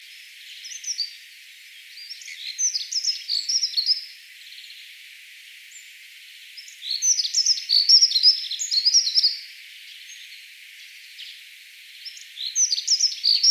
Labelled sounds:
Dunnock (Prunella modularis)
- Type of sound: song
- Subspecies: modularis
- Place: Frohnau, Berlin, north-eastern part, Germany
- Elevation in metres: 50
- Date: 2017-03-10 10:00